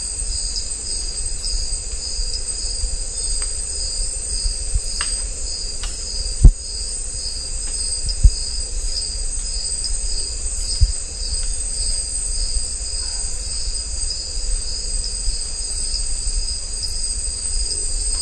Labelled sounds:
Tawny-bellied Screech Owl (Megascops watsonii)
- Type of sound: song